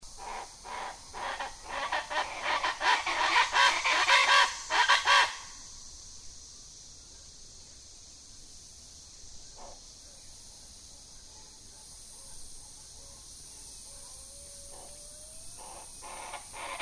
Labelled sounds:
Chestnut-winged Chachalaca (Ortalis garrula)
- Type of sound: call, song
- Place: San Onofre, Sucre, Colombia
- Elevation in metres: 60
- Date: 2017-07-09 08:30